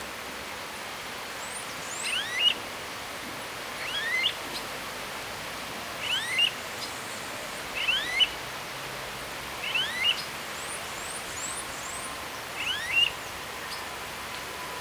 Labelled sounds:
Smooth-billed Ani (Crotophaga ani)
- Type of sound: call